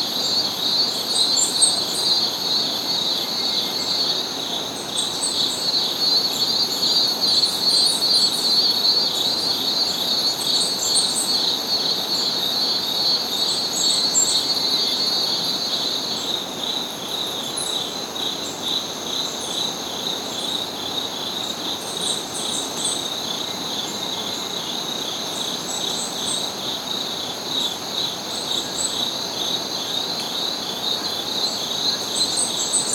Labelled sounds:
Fire-breasted Flowerpecker (Dicaeum ignipectus)